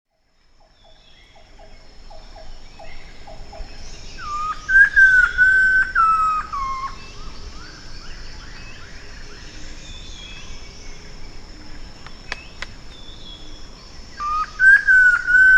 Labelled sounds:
Black-throated Wren-Babbler (Turdinus atrigularis)
- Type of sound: song
- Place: Danum Valley, Sabah, Borneo, Malaysia
- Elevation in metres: 300